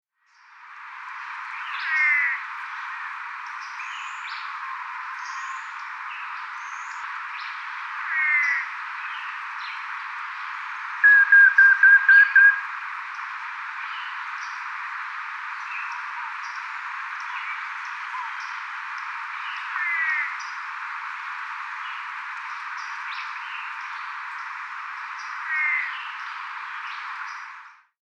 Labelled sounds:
Long-tailed Manakin (Chiroxiphia linearis)
- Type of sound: call
- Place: Guacimo road north of Tarcoles river, Puntarenas, Costa Rica
- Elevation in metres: 10
- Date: 2010-03-24 07:50